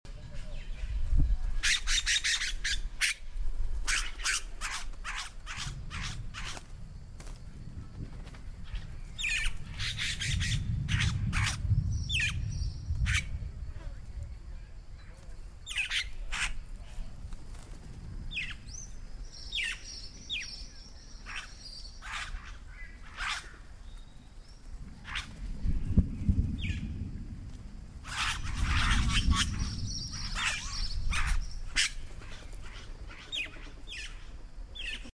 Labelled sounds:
Red-rumped Cacique (Cacicus haemorrhous)
- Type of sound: noises from nesting colony
- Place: Mbaracayú, Canindeyu, Paraguay
- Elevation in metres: 100
- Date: 1998-05-20
- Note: Noises from nesting colony